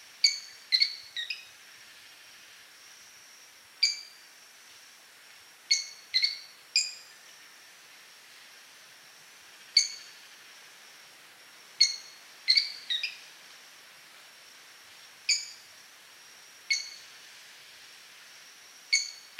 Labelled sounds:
White-bellied Tody-Tyrant (Hemitriccus griseipectus)